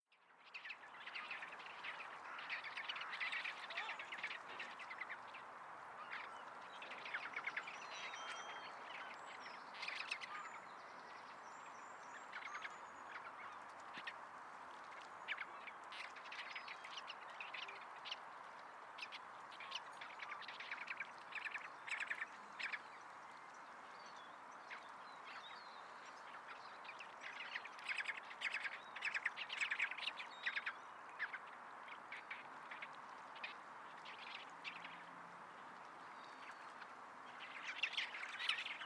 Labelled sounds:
Black-tailed Godwit (Limosa limosa)
- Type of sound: call
- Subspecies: islandica
- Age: adult
- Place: Blackrock Castle, Cork, County Cork, Ireland
- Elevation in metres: 0
- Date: 2020-02-28 17:06
- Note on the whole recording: Calls from feeding Black-tailed Godwits, given during aggressive encounters between birds defending their feeding area. These calls were often given by birds while they pointed their rear ends skywards and spread their tails as they faced their intruding neighbour. High pass filter applied below 1.3kHz